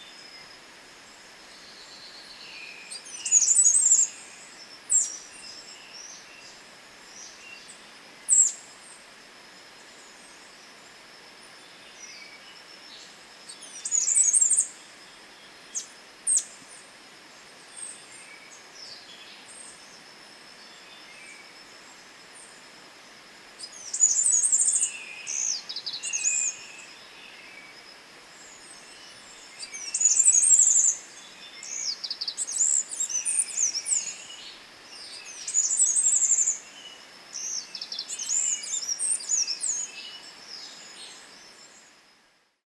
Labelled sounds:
Mountain Wren (Troglodytes solstitialis)
- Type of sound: song